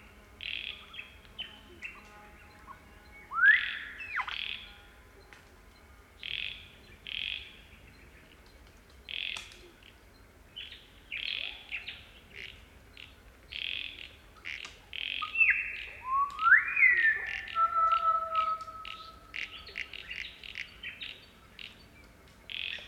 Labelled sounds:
Pied Currawong (Strepera graculina)
- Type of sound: song